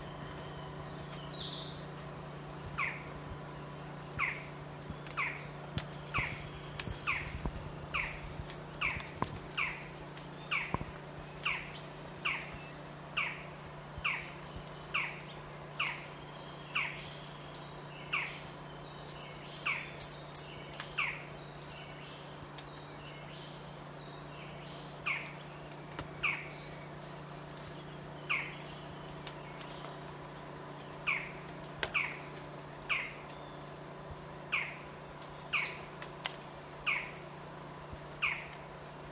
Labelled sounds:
Long-tailed Tapaculo (Scytalopus micropterus)
- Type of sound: call